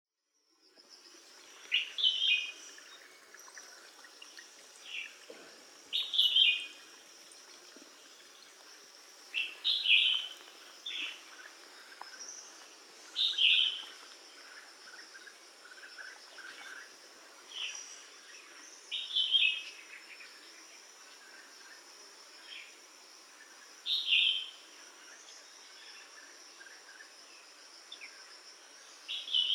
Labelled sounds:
Red-whiskered Bulbul (Pycnonotus jocosus)
- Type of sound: song
- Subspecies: jocosus
- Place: Tianzhu Mountain Forest Park, Xiamen, Fujian, China
- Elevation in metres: 60
- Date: 2020-07-31 12:00